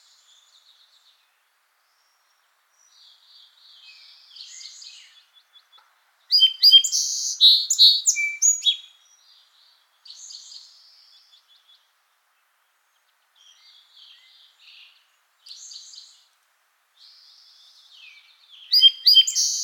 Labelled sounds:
Song Sparrow (Melospiza melodia)
- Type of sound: song